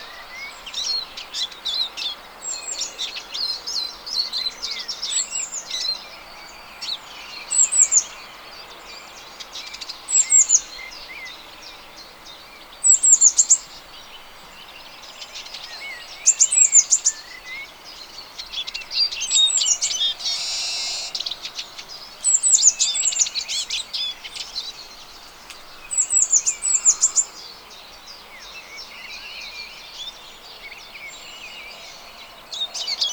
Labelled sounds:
Eurasian Siskin (Spinus spinus)
- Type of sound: song